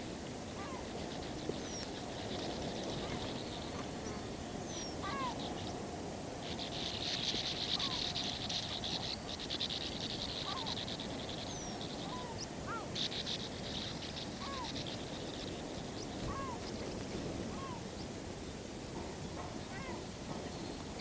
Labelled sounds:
Eurasian Penduline Tit (Remiz pendulinus)
- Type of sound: flight call
- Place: Lauwersmeer, Kustweg, Netherlands
- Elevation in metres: 10
- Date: 2021-04-18 11:15